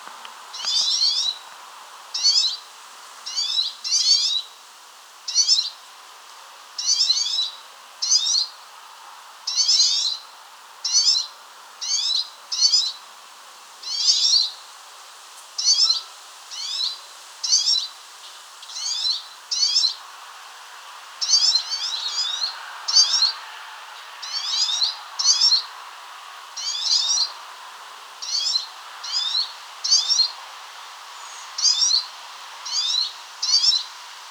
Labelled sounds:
Common Redpoll (Acanthis flammea)
- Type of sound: alarm call, call, perching calls
- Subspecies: rostrata
- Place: Northeastern Region, Iceland
- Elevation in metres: 280
- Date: 2018-07-31 06:00